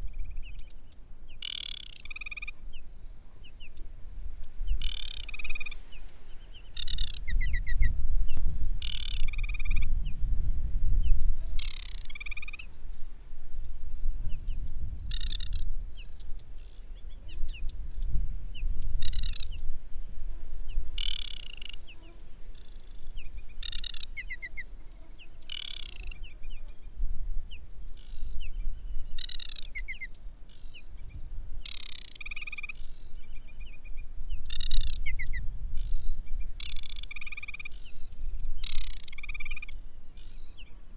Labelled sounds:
Aquatic Warbler (Acrocephalus paludicola)
- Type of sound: song